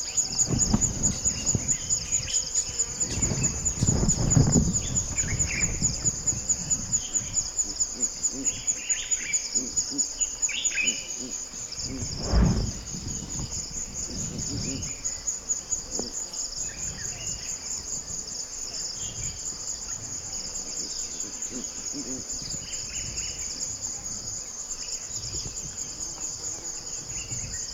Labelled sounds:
Dark-capped Bulbul (Pycnonotus tricolor)